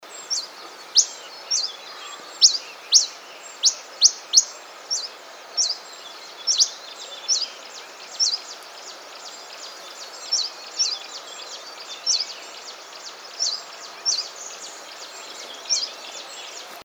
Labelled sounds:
Chinese Leaf Warbler (Phylloscopus yunnanensis)
- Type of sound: call
- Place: Baxi forest, nr RuoErGai (lower section) Sichuan, China
- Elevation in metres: 3100
- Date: 2014-06-09 08:34
- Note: Probably the same individual as XC183043